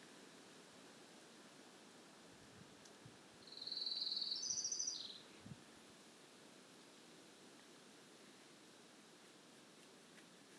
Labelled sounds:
Orange-crowned Warbler (Leiothlypis celata)
- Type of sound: song
- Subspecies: lutescens
- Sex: male
- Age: adult
- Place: Fairfax, Marin County, California, United States
- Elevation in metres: 170
- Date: 2020-03-20 10:00